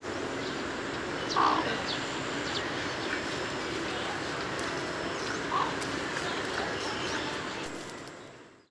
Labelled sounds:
Chinese Pond Heron (Ardeola bacchus)
- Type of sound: call
- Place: Da Lat Botanical garden, Lam Dong, Vietnam
- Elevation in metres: 1500
- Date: 2013-01-06 13:16